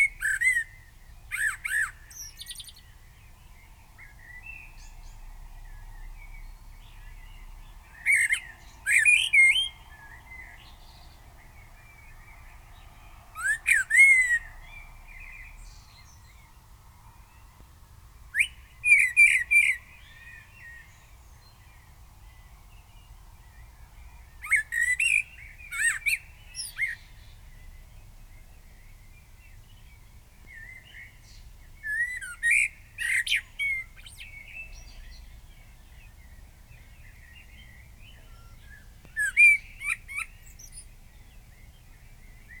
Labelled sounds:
Common Blackbird (Turdus merula)
- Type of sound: song